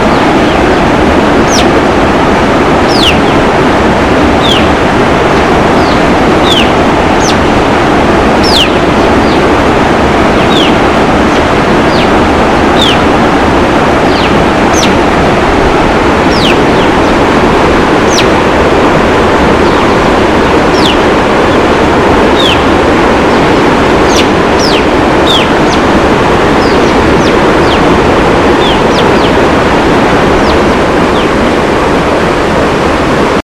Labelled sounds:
White-capped Tanager (Sericossypha albocristata)
- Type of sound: song